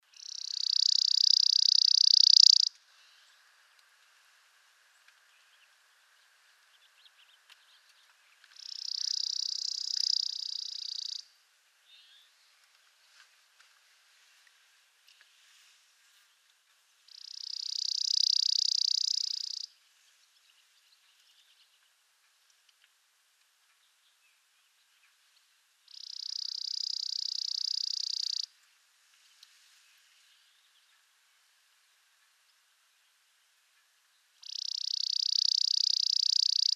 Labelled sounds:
Chipping Sparrow (Spizella passerina)
- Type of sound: song
- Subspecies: arizonae
- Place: Mesa El Campanero, Yécora, Sonora, Mexico
- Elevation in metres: 2100
- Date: 2018-05-16 08:44
- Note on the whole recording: singing from utility wire in orchard area in wind